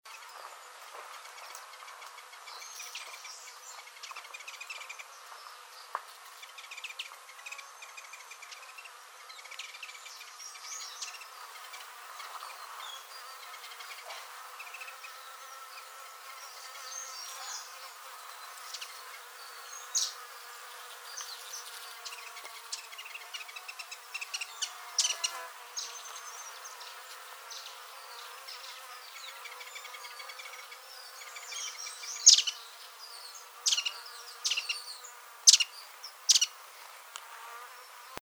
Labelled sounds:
Reunion Olive White-eye (Zosterops olivaceus)
- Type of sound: call
- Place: Roche Ecrite trail, Reunion NP, France
- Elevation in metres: 1400
- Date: 2007-11-13 09:30
- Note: small group in flowering shrubs